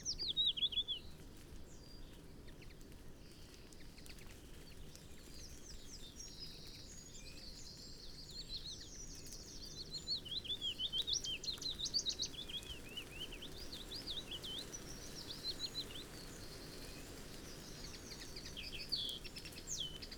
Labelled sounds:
Willow Warbler (Phylloscopus trochilus)
- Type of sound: song